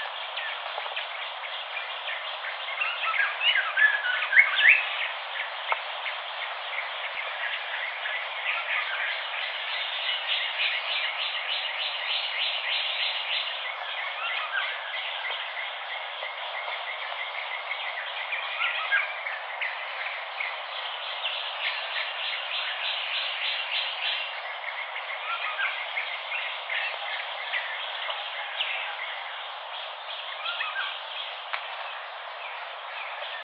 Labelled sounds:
African Hill Babbler (Sylvia abyssinica)
- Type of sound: song